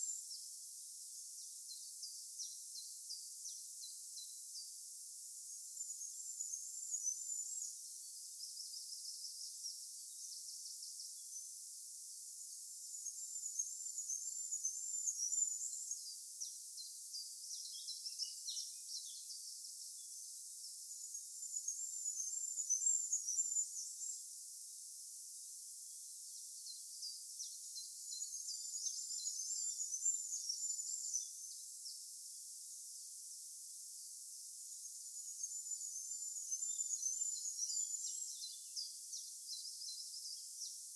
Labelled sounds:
Goldcrest (Regulus regulus)
- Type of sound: song